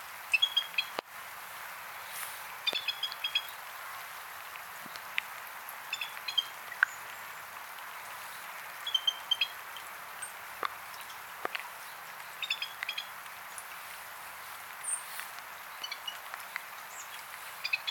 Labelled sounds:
Virginia Rail (Rallus limicola)
- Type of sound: call